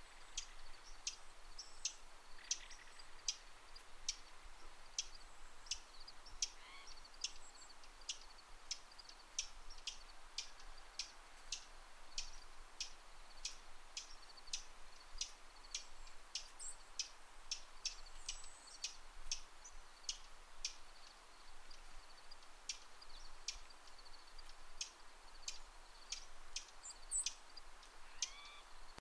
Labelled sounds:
Sooty Fox Sparrow (Passerella unalaschcensis)
- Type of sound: call